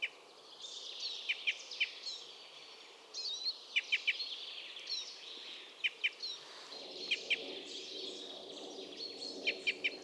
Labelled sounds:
Red Crossbill (Loxia curvirostra)